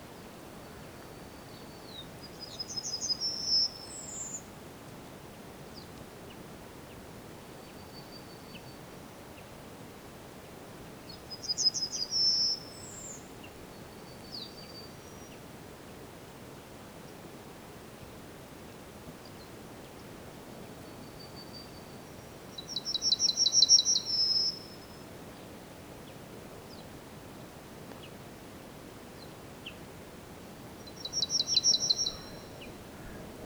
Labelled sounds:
Yellowhammer (Emberiza citrinella)
- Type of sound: song
- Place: Kärevere, Türi Parish, Järva County, Estonia
- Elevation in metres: 70
- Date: 2024-03-27 09:30